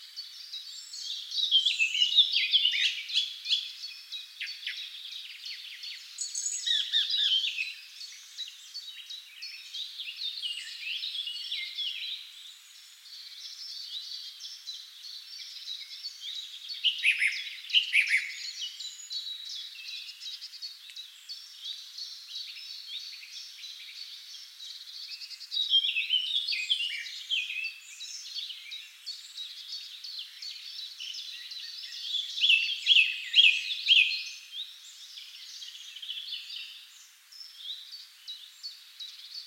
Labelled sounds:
Song Thrush (Turdus philomelos)
- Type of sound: song
- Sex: male
- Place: Oud-Heverlee, Vlaams-Brabant, Vlaanderen, Belgium
- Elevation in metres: 10
- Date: 2020-05-03 09:00